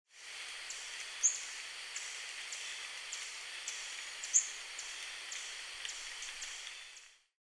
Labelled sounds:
Bay-breasted Warbler (Setophaga castanea)
- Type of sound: flight call
- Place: Abington (near Bryn Athyn), Montgomery County, Pennsylvania, United States
- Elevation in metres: 30
- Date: 2013-09-22 07:55